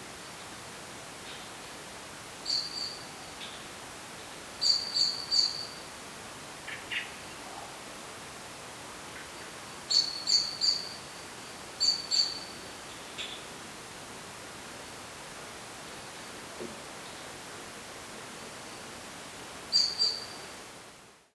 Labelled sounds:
Common Blackbird (Turdus merula)
- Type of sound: alarm call